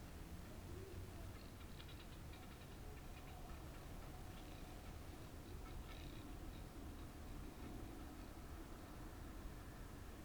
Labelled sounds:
Garganey (Spatula querquedula)
- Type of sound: nocturnal flight call
- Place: Leno, Provincia di Brescia, Lombardia, Italy
- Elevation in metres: 70
- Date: 2021-03-29 01:00